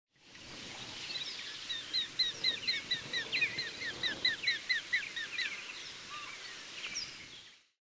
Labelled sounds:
Rufous-breasted Sparrowhawk (Accipiter rufiventris)
- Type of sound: call
- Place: Memel area, Free State, South Africa
- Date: 2014-10-25 15:00